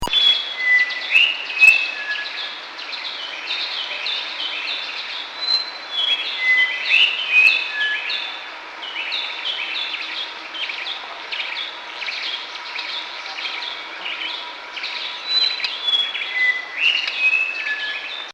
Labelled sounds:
Brown-throated Wattle-eye (Platysteira cyanea)
- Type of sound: song
- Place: Ikoro site, Ruhengeri, Rwanda
- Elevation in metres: 1850
- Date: 2010-03-18 14:08